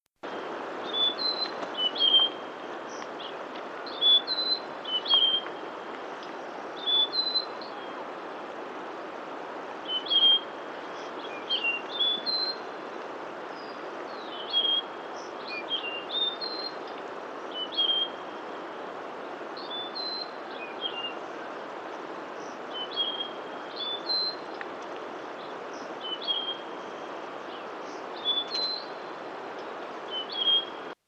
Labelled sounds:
Slaty-backed Nightingale-Thrush (Catharus fuscater)
- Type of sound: song
- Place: Above Leimebamba, Amazonas dept., Peru
- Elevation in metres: 2800
- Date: 2014-02-01 17:00
- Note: Along a road in roadside scrub near temperate forest